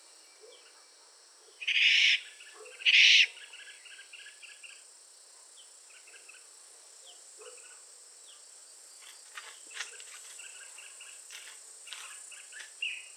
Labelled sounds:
Brown Fish Owl (Ketupa zeylonensis)
- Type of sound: Distraction display / agitation calls
- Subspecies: orientalis
- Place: Pak Sha O, Sai Kung District, New Territories, Hong Kong, China
- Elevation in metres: 70
- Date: 2021-05-20 19:00
- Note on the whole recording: Unbeknownst to me, I was between adult female and juvenile. Between flapping its wings to make a noise in the branches it would give the harsh broadband call. Evergreen broadleaf secondary forest near nest site. Normalised, 8dB NR, 24dB HP 500Hz